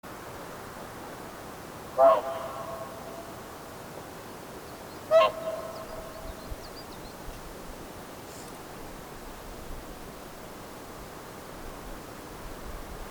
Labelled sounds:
Whooper Swan (Cygnus cygnus)
- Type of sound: call
- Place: Momskiy Natsional'nyy Ulus, Sakha Republic, Russian Federation
- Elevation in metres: 500
- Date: 2021-06-13 04:00